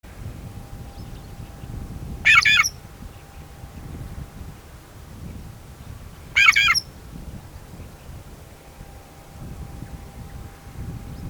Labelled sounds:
Chinese Grey Shrike (Lanius sphenocercus)
- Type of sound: call
- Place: Khasan, Khasanskiy rayon, Primorskiy kray, Russian Federation
- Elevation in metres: 30
- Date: 2015-05-27 14:30